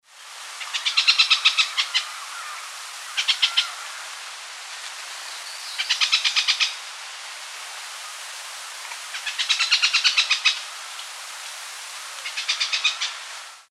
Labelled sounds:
Black-capped Antwren (Herpsilochmus atricapillus)
- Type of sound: song
- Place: Yaguarete Forest, Paraguay
- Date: 2000-08-11